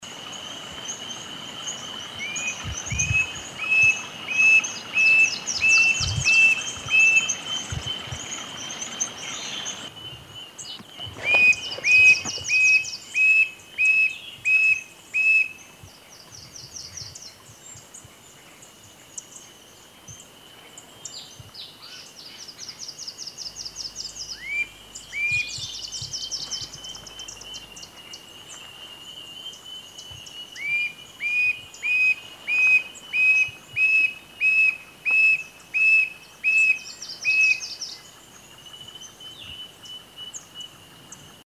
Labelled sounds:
Coppery-chested Jacamar (Galbula pastazae)
- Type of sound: song
- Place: Napo: Cord. de los Guacamayos (1700-1800 m), Ecuador
- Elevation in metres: 1840
- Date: 2002-08-02 09:15